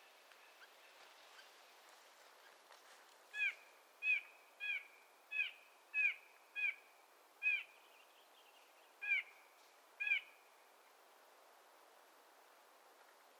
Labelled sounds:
White-breasted Nuthatch (Sitta carolinensis)